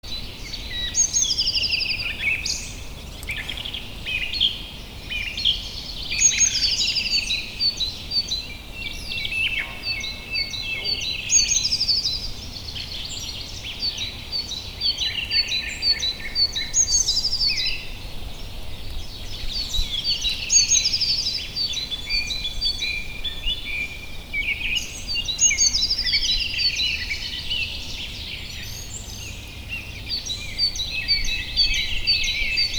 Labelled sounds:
Eurasian Blue Tit (Cyanistes caeruleus)
- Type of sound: call, song
- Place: Bavlinskiy rayon, Respublika Tatarstan, Russian Federation
- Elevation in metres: 240
- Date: 2016-05-03 03:30